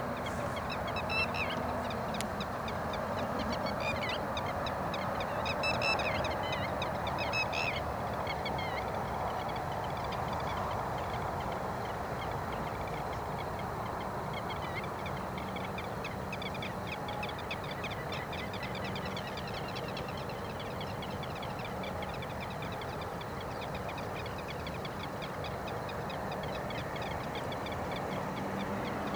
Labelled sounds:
Red-wattled Lapwing (Vanellus indicus)
- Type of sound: call
- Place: Abu Dhabi, Abu Dhabi, United Arab Emirates
- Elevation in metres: 10
- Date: 2012-12-10 06:30
- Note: Not modified. Near the coast, on sandy wasteland (at that time). Dawn calls